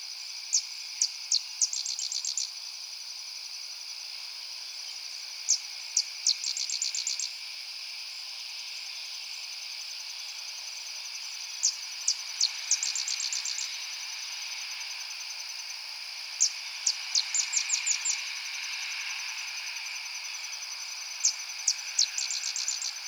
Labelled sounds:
Sedge Wren (Cistothorus stellaris)
- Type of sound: song